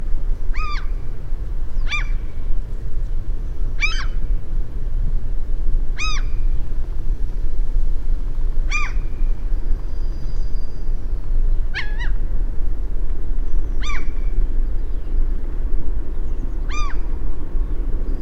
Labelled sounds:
Common Gull (Larus canus)
- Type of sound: call
- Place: Landsort, Sweden
- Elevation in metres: 20
- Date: 2012-05-05
- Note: Calls given by a bird flying past